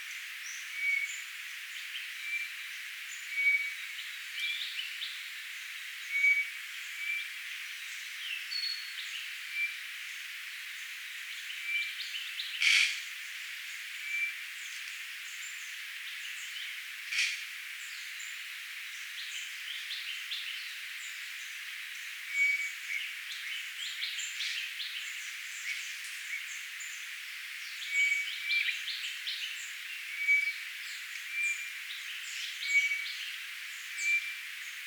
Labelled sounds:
Dark Batis (Batis crypta)
- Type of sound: call